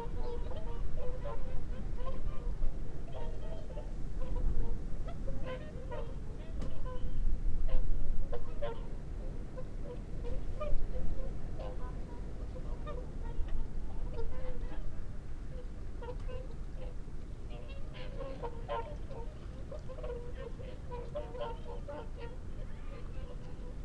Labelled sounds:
Whooper Swan (Cygnus cygnus)